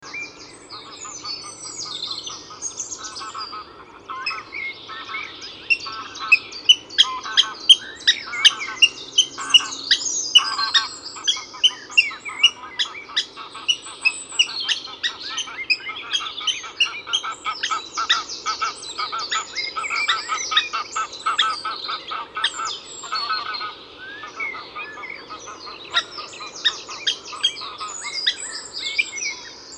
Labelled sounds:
Water Rail (Rallus aquaticus)
- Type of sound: call
- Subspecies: aquaticus
- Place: Haaksbergen, Haaksbergen, Overijssel, Netherlands
- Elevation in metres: 40
- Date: 2017-03-16 07:45
- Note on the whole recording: Typical Rallus habitat, mix of reedbeds, willows and overgrown marsh